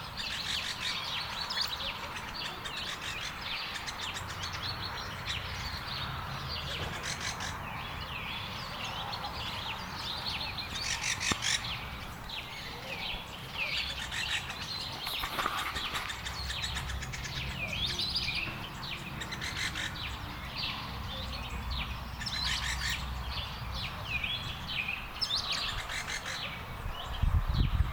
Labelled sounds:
Cardinal Woodpecker (Dendropicos fuscescens)
- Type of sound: call